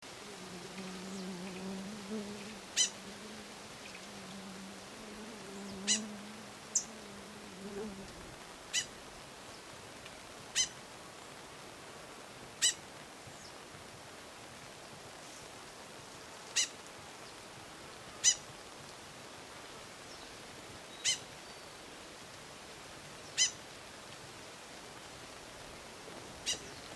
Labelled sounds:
Guira Tanager (Hemithraupis guira)
- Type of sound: song
- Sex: male
- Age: adult
- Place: Vale da Benção, Chapada dos Guimarães, Mato Grosso, Brazil
- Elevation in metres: 700
- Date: 2020-02-17 11:30